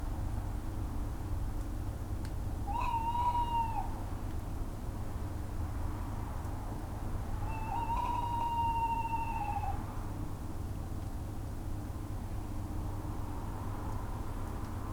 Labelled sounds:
Tawny Owl (Strix aluco)
- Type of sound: call
- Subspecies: aluco
- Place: Ryedale District, (near Helperthorpe), North Yorkshire, England, United Kingdom
- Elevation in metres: 90
- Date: 2020-11-20 18:01